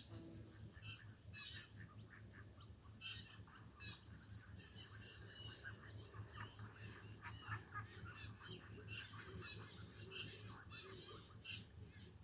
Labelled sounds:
Eurasian Reed Warbler (Acrocephalus scirpaceus)
- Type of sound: begging call